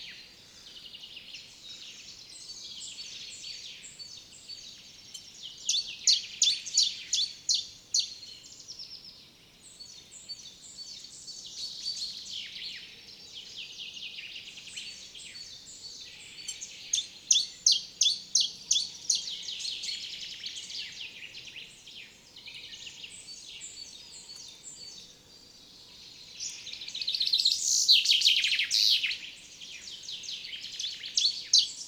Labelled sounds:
Common Chiffchaff (Phylloscopus collybita)
- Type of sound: song